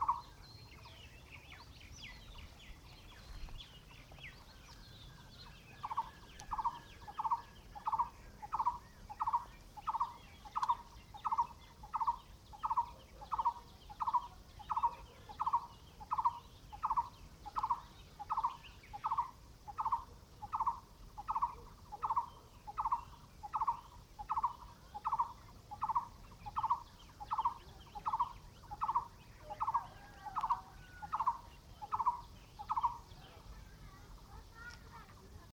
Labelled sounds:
Blue-throated Barbet (Psilopogon asiaticus)